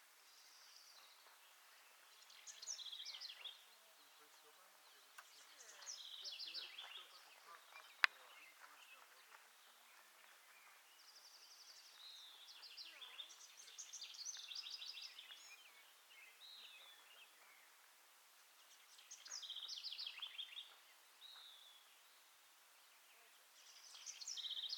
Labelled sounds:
Orange-crowned Warbler (Leiothlypis celata)
- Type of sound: song